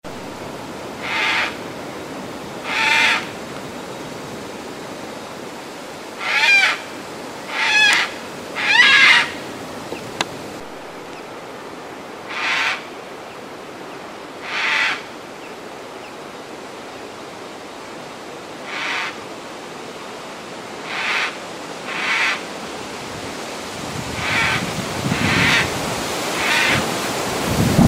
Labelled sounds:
Yellow-tailed Black Cockatoo (Zanda funerea)
- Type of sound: call
- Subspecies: funereus
- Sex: female
- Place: Fletcher, Southern Downs Regional, Queensland, Australia
- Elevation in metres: 950
- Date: 2015-01-20 10:00